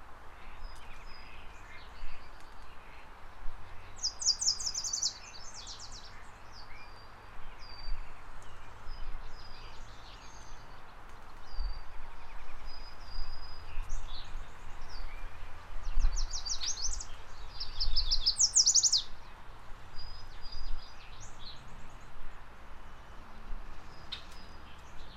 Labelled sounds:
American Yellow Warbler (Setophaga aestiva)